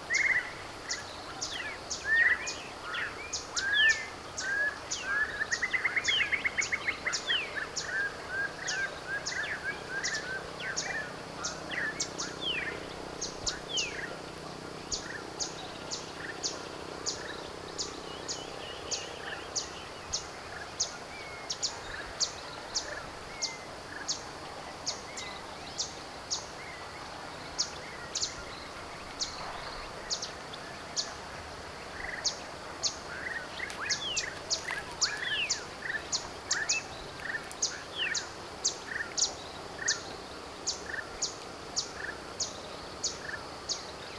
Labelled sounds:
Lesser Ground Cuckoo (Morococcyx erythropygus)
- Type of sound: song